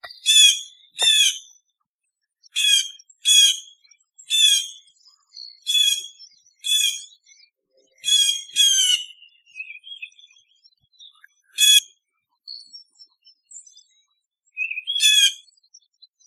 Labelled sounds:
Blue Jay (Cyanocitta cristata)
- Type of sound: call
- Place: 1, Charlotte (near Charlotte), Mecklenburg, North Carolina, United States
- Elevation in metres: 190
- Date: 2013-04-08 08:00